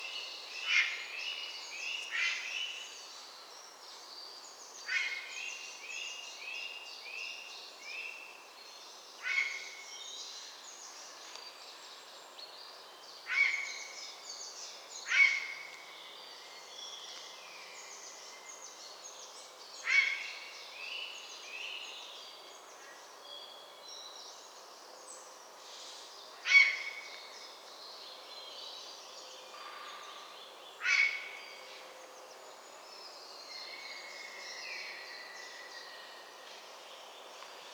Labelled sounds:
Eurasian Jay (Garrulus glandarius)
- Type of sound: call, imitation of Grey Heron, mimicry/imitation
- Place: Ville-d'Avray, Hauts-de-Seine, Île-de-France, France
- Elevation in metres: 130
- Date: 2020-04-02 07:00